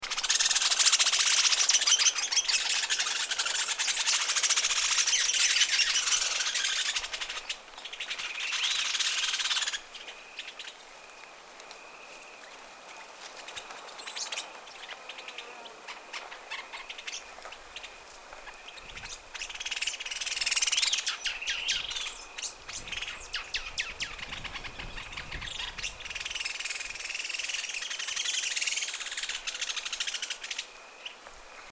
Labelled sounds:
White-throated Towhee (Melozone albicollis)
- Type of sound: call
- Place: Oaxaca, Teotitlan de Valle, Mexico
- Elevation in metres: 1800
- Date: 2015-03-30 08:46